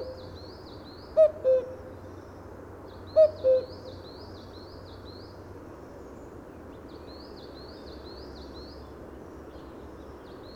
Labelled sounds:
Common Cuckoo (Cuculus canorus)
- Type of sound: song